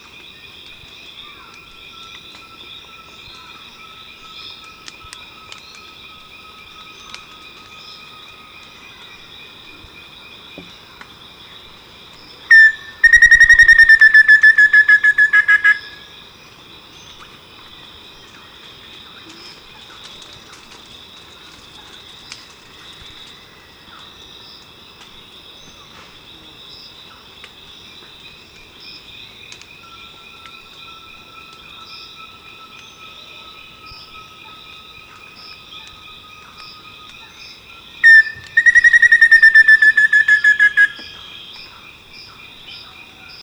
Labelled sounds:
Black-faced Antthrush (Formicarius analis)
- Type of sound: song